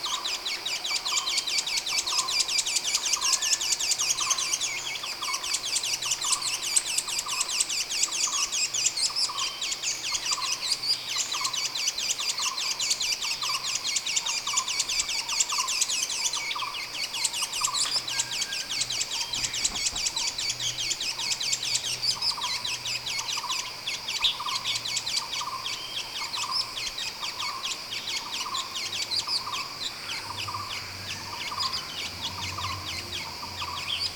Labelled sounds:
Blue-winged Minla (Actinodura cyanouroptera)
- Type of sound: begging call